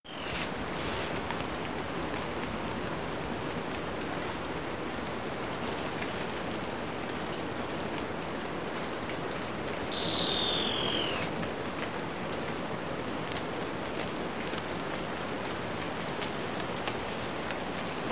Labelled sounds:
Rufous-headed Pygmy Tyrant (Pseudotriccus ruficeps)
- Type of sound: song
- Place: La Mesenia, Colombia
- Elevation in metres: 2500
- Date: 2017-11-17 09:30